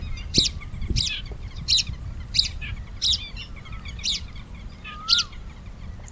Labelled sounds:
Richard's Pipit (Anthus richardi)
- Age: adult
- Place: eBird hotspot: Bang Khaem Fish Ponds, Nakhon Pathom, Thailand
- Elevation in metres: 0
- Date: 2022-01-02 16:30